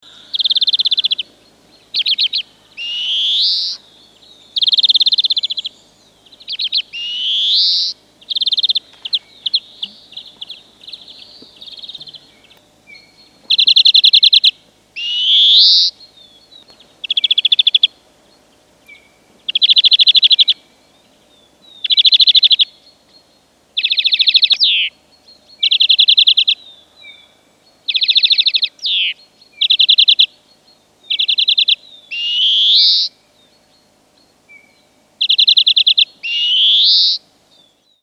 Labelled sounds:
European Greenfinch (Chloris chloris)
- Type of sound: call, song
- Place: Urajärvi, Asikkala, Finland
- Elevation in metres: 120
- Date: 1988-04-13